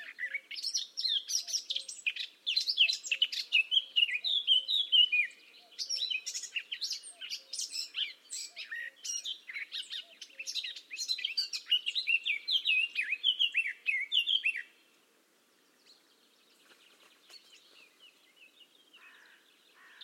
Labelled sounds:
Eurasian Blackcap (Sylvia atricapilla)
- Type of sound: song